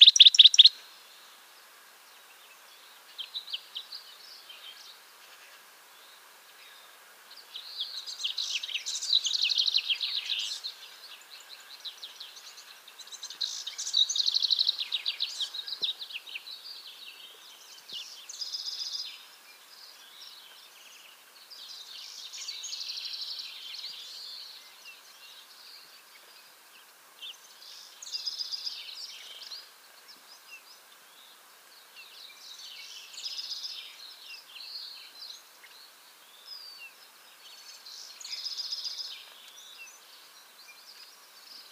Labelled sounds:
Oak Titmouse (Baeolophus inornatus)